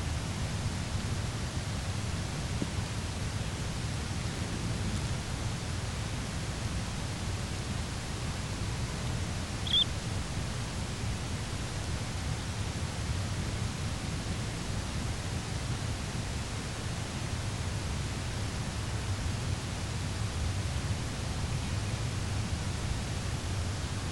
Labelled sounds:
Eurasian Whimbrel (Numenius phaeopus)
- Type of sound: nocturnal flight call